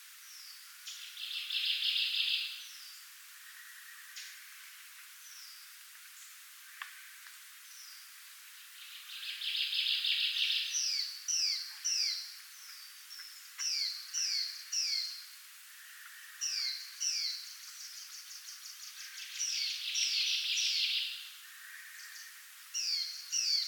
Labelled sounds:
Evergreen Forest Warbler (Bradypterus lopezi)
- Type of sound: song
- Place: Dibililo camp, daily trips from camp, Mafwemiro forest, Mpwapwa, Dodoma Region, Tanzania
- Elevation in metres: 1900
- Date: 2019-06-03 12:07